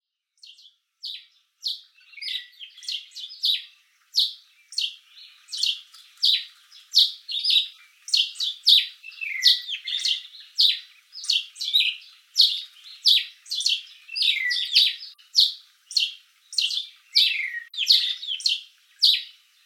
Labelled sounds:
Cape Sparrow (Passer melanurus)
- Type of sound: call
- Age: adult
- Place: City of Matlosana (near Klerksdorp), Southern DC, North West, South Africa
- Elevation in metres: 1300
- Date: 2021-01-16 04:30
- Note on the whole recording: Bird calling very early morning in suburban garden